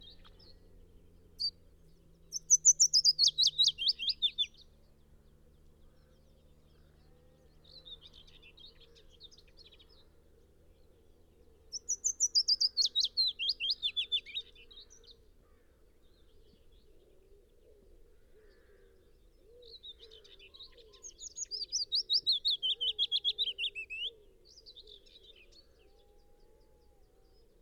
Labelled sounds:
Willow Warbler (Phylloscopus trochilus)
- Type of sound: song
- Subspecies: trochilus
- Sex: male
- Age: adult
- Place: Ryedale District, (near Weaverthorpe), North Yorkshire, England, United Kingdom
- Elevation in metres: 90
- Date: 2019-07-17 06:19